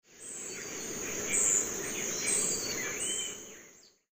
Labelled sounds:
Red-headed Parrotfinch (Erythrura cyaneovirens)
- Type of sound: call
- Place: Upolu, Lake Lanoto'o, Western Samoa
- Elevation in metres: 650
- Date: 2012-07-06 10:00